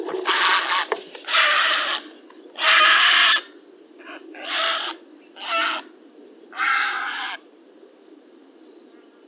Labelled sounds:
Purple Heron (Ardea purpurea)
- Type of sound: alarm call, flight call
- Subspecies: manilensis
- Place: Mai Po Nature Reserve, New Territories, Hong Kong, China
- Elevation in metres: 10
- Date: 2020-01-24 10:30
- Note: One bird flushed. 8dB NR, 24dB HP 300Hz